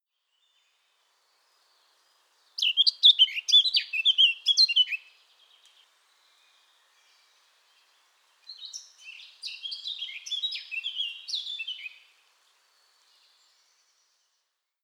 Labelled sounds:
Eurasian Blackcap (Sylvia atricapilla)
- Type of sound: song
- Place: Uddel, Apeldoorn, Gelderland, Netherlands
- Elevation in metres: 40
- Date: 2021-05-17 17:48